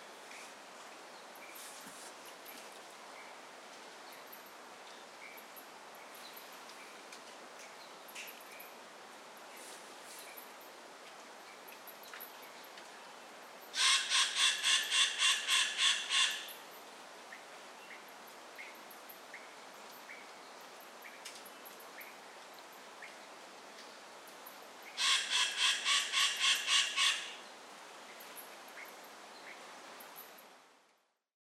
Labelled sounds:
Yellow-browed Melidectes (Melidectes rufocrissalis)
- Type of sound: call?